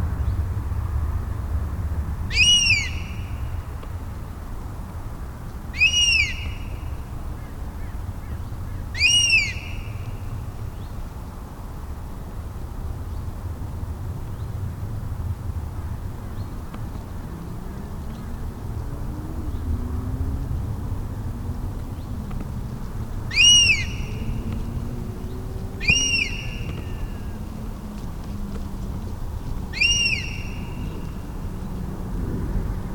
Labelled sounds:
European Honey Buzzard (Pernis apivorus)
- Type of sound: call